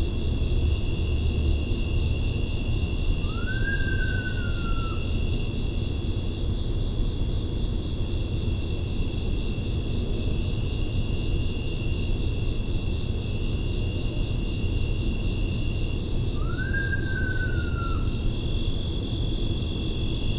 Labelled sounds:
Eastern Screech Owl (Megascops asio)
- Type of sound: song